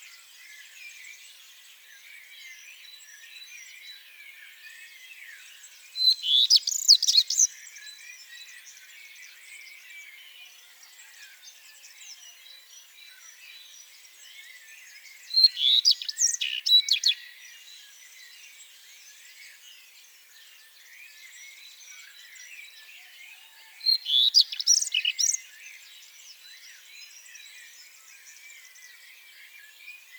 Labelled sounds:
Common Redstart (Phoenicurus phoenicurus)
- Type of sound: song